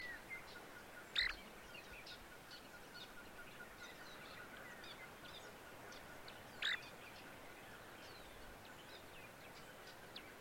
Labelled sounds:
Blue-breasted Bee-eater (Merops variegatus)
- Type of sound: call
- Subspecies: variegatus
- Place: Nyonié, Estuaire, Gabon
- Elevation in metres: 10
- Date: 2019-08-31 09:00
- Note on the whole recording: A couple In burned savannah near the seaside